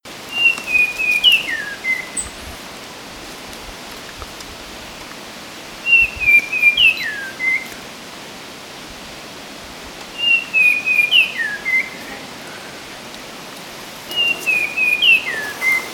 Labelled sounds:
Orange Ground Thrush (Geokichla gurneyi)
- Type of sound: song
- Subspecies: gurneyi
- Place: Amahlathi Local Municipality (near Stutterheim), Amatole, Eastern Cape, South Africa
- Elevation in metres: 950
- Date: 2015-06-28 10:00
- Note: Song given from canopy of indigenous forest in response to playback. The habitat was a steep incised valley near a small waterfall. Weather incredibly windy on the day